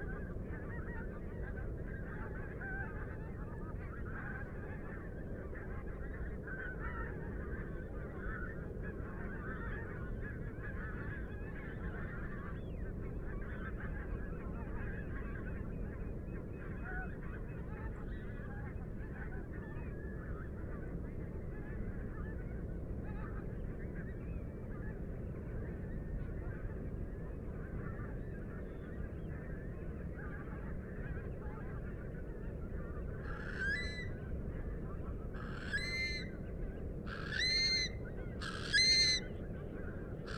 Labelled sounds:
Pink-footed Goose (Anser brachyrhynchus)